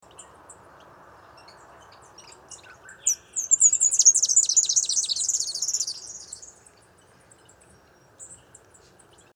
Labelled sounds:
Superb Fairywren (Malurus cyaneus)
- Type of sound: song
- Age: adult
- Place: Bakers Beach, Tasmania, Australia
- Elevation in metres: 10
- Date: 2020-06-29 09:00